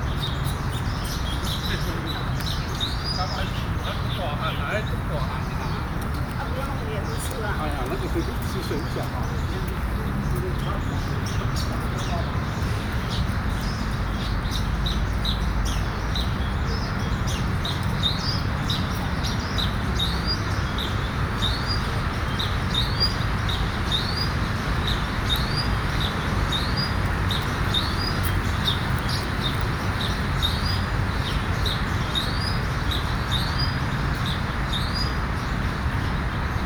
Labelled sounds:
Black Bulbul (Hypsipetes leucocephalus)
- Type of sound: song